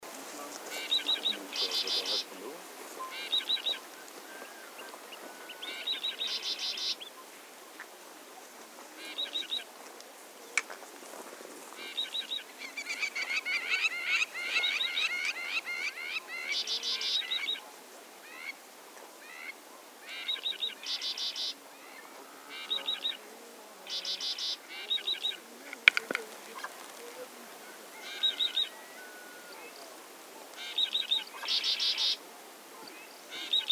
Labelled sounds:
Somali Fiscal (Lanius somalicus)
- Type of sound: song
- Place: Borena, Oromia, Ethiopia
- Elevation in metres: 1500
- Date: 2015-01-18 07:34